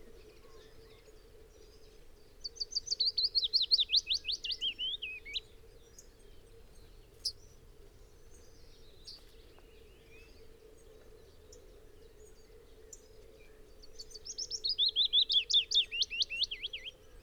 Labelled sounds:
Willow Warbler (Phylloscopus trochilus)
- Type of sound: song